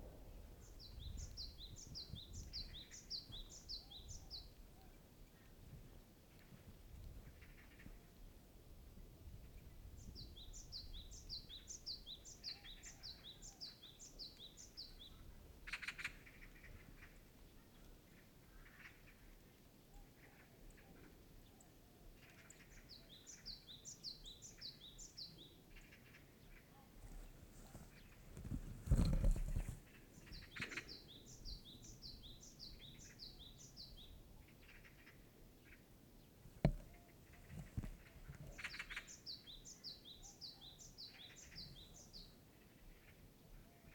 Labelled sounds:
Japanese Tit (Parus minor)
- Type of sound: song
- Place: Qing Dao Shi, Shan Dong Sheng, China
- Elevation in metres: 10
- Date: 2024-02-11 15:30